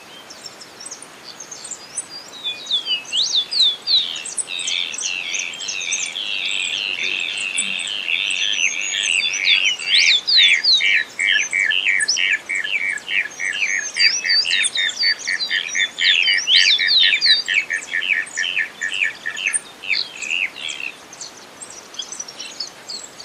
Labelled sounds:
Brown Cacholote (Pseudoseisura lophotes)
- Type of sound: song
- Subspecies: argentina
- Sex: female, male
- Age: adult
- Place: Parque Estadual do Esphinillo Barra do Quaraí, Brazil
- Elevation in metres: 70
- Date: 2021-11-03 17:45